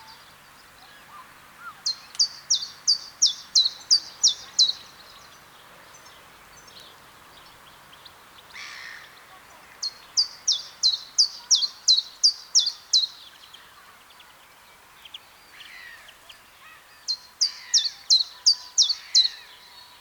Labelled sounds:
Common Chiffchaff (Phylloscopus collybita)
- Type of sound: song